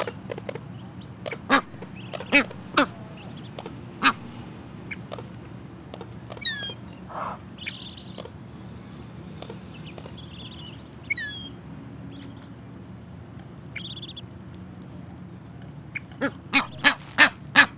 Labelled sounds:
Egyptian Goose (Alopochen aegyptiaca)
- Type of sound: call